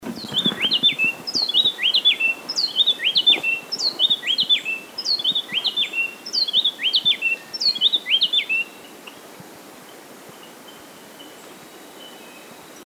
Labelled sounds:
Grey-breasted Wood Wren (Henicorhina leucophrys)
- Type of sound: song
- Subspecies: boliviana
- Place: Sta Cruz: Camino a Locotal, 2.9 km NNE Mirador de Siberia, Bolivia
- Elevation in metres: 2200
- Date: 2023-01-28 06:56